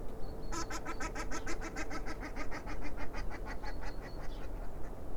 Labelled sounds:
Common Shelduck (Tadorna tadorna)
- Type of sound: flight call
- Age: adult
- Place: Kristinelund, Mörbylånga Municipality, Kalmar län, Sweden
- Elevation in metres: 20
- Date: 2022-05-14 06:17